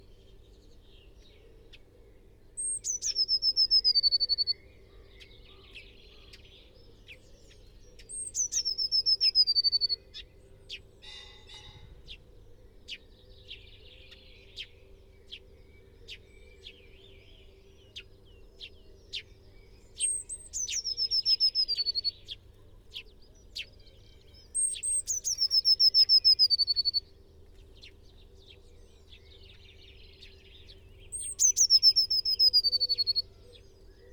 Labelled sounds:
Eurasian Blue Tit (Cyanistes caeruleus)
- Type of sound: song
- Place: Ryedale District (near Helperthorpe), North Yorkshire, England, United Kingdom
- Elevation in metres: 80
- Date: 2016-04-25 05:47